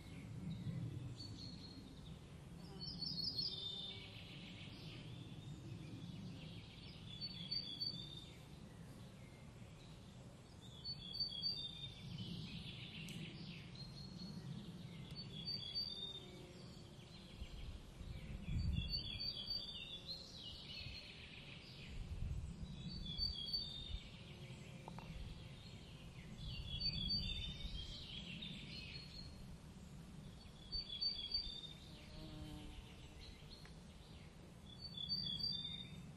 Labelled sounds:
Ortolan Bunting (Emberiza hortulana)
- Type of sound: song